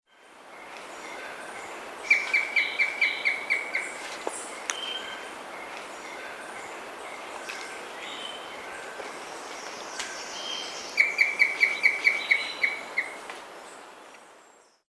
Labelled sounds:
Tyrannine Woodcreeper (Dendrocincla tyrannina)
- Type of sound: call, song
- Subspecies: tyrannina
- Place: Napo: 'Cabañas San Isidro', 1-2 km SW Cosanga, Ecuador
- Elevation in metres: 2000